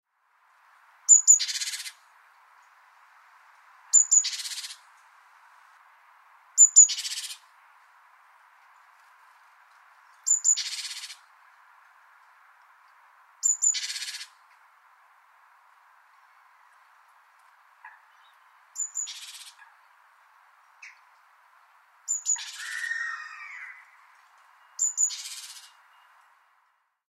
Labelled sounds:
Great Tit (Parus major)
- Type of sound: call
- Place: Zuidoost Singelsgracht e.o., Den Haag, ZH, Netherlands
- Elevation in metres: 0
- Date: 2013-02-19 10:50
- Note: At feeding station. Recording distance c 1.5m